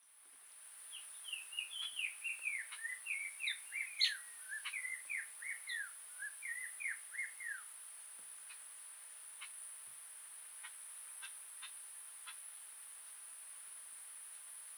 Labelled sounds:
Black-crowned Tchagra (Tchagra senegalus)
- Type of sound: song
- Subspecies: senegalus
- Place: Sandicoly (est), Fatick, Senegal
- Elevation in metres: 10
- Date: 2017-06-18 11:00
- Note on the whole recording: Two birds singing (one very distant), probably same bird(s) as XC376203